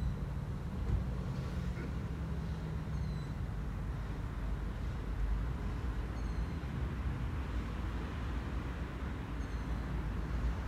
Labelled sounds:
Long-eared Owl (Asio otus)
- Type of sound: begging call